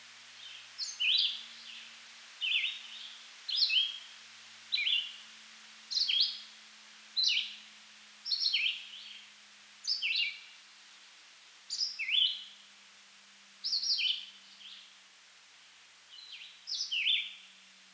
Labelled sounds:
Red-eyed Vireo (Vireo olivaceus)
- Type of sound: song
- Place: South Frontenac (near Inverary), Frontenac County, Ontario, Canada
- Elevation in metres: 130
- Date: 2023-05-29 10:00